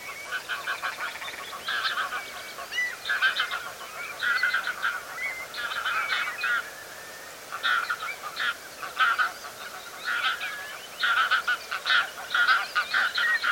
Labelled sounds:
Greylag Goose (Anser anser)
- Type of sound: call, flight call
- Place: TISNES, TROMSOE, Norway
- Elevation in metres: 0
- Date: 2013-05-19 06:00